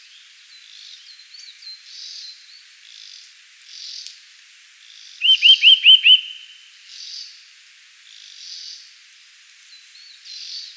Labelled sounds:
Taiga Flycatcher (Ficedula albicilla)
- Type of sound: call